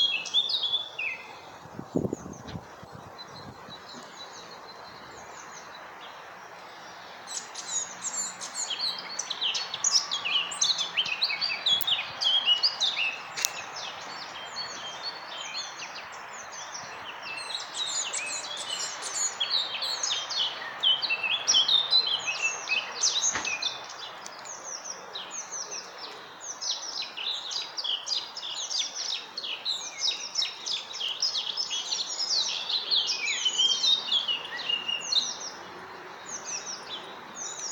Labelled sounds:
Eurasian Blackcap (Sylvia atricapilla)
- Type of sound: song